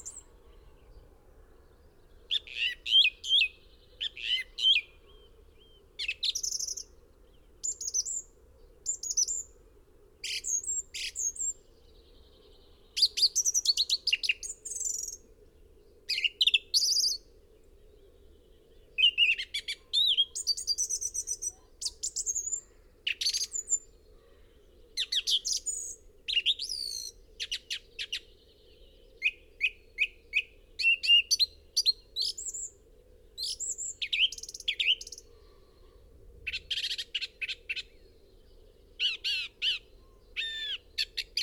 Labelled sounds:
Song Thrush (Turdus philomelos)
- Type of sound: song